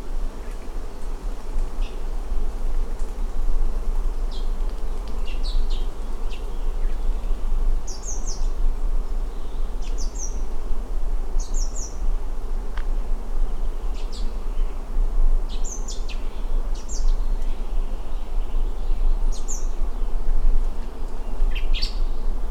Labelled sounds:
Common Blackbird (Turdus merula)